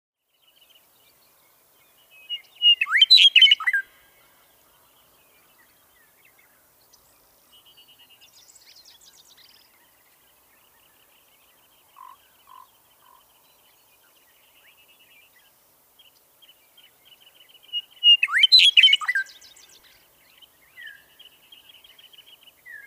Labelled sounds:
Western Meadowlark (Sturnella neglecta)
- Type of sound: song
- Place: Proctor Valley Rd, San Diego County, California, United States
- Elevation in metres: 170
- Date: 2020-03-04 06:38